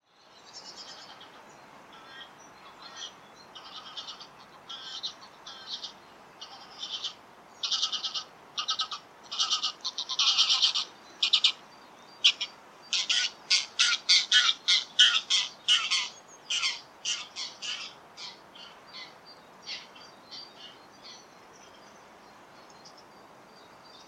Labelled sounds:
Egyptian Goose (Alopochen aegyptiaca)
- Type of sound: flight call
- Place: Genneper Parken, Eindhoven, Noord-Brabant, Netherlands
- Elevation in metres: 20
- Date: 2024-02-29 10:44